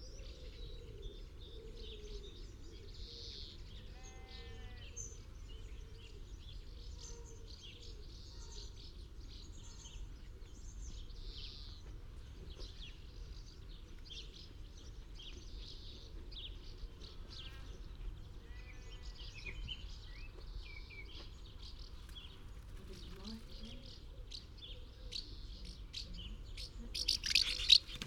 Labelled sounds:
Common House Martin (Delichon urbicum)